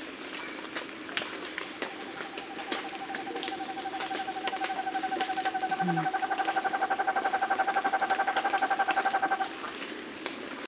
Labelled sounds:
Black-capped Screech Owl (Megascops atricapilla)
- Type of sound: song